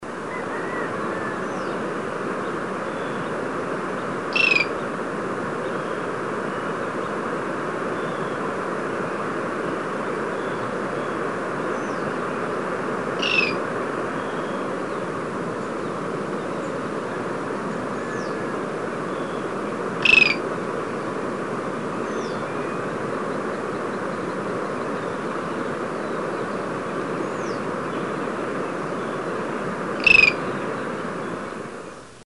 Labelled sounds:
Cinnamon-breasted Tody-Tyrant (Hemitriccus cinnamomeipectus)
- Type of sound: song
- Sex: male
- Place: Zamora-Chinchipe: Chinapinza at 1700 m, Ecuador
- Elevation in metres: 1700
- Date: 1990-09-12